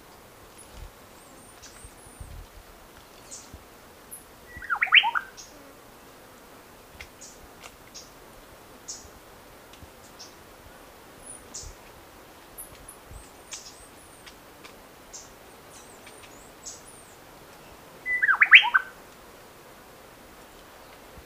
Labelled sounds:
Whiskered Wren (Pheugopedius mystacalis)
- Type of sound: song